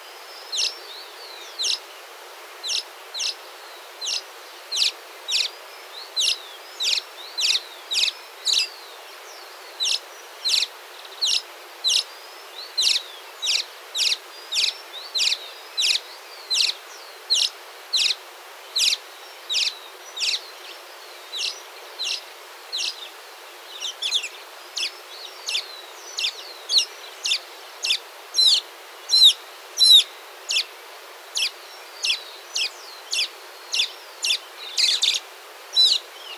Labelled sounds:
Sooty Thrush (Turdus nigrescens)
- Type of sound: song